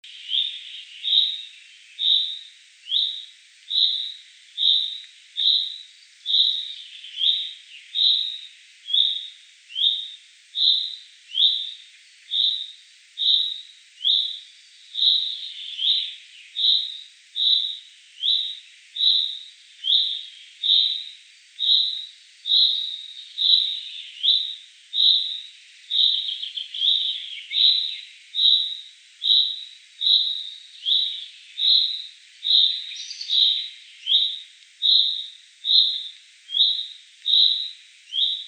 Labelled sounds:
Common Chaffinch (Fringilla coelebs)
- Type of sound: call, song
- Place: Fischach (near Augsburg), Schwaben, Bayern, Germany
- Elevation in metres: 500
- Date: 2016-06-27 13:00
- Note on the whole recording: "....& rain call" -- in mixed forest --sound was trapped .(hab.2b) ...vielen dank an 'katha u. ihren freund max', die meinen recorder vorort brachten!